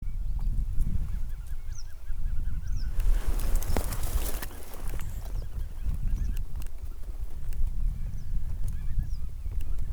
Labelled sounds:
Bar-tailed Godwit (Limosa lapponica)
- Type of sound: call
- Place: Surgutsky District, Khanty-Mansiyskiy avtonomnyy okrug, Russian Federation
- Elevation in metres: 80
- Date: 2018-06-02 09:00